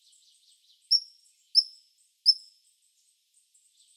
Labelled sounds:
Jamaican Becard (Pachyramphus niger)
- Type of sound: call
- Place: Wiltshire, Saint James Parish, Jamaica
- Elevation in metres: 280
- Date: 2016-03-11 08:30